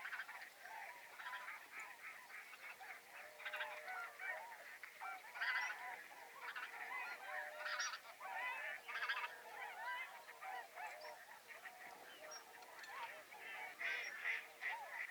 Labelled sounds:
Mallard (Anas platyrhynchos)
- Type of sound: call